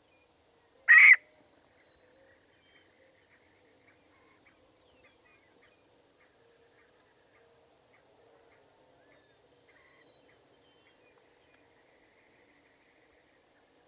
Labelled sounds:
Scaled Quail (Callipepla squamata)